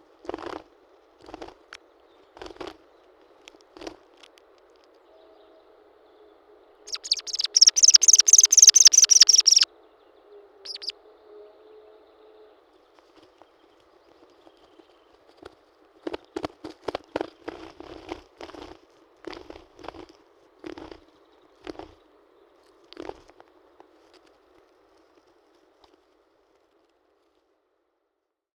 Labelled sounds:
Common Kingfisher (Alcedo atthis)
- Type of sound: begging call
- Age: nestling
- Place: Västra Götalands län, Sweden
- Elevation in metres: 90
- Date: 2019-05-30 04:31